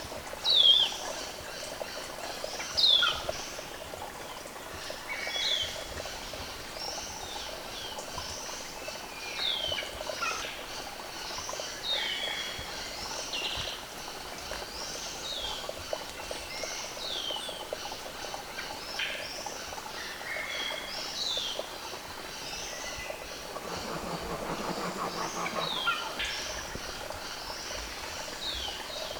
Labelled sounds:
Southern Yellow White-eye (Zosterops anderssoni)
- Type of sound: call
- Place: Dibililo camp, Mafwemiro forest, Mpwapwa, Dodoma Region, Tanzania
- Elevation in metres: 1972
- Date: 2019-06-22 17:59